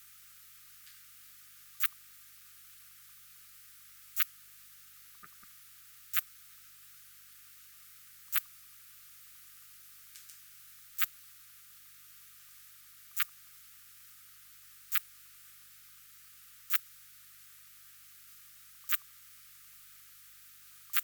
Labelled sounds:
Sickle-bearing Bush-cricket (Phaneroptera falcata)
- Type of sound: calling song